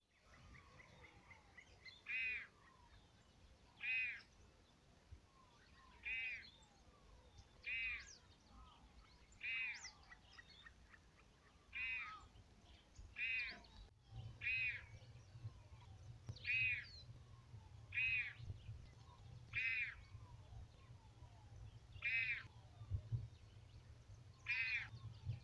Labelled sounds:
Suiriri Flycatcher (Suiriri suiriri)
- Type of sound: call
- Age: adult
- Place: Federal, Entre Ríos, Argentina
- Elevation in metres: 60
- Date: 2019-10-05 18:00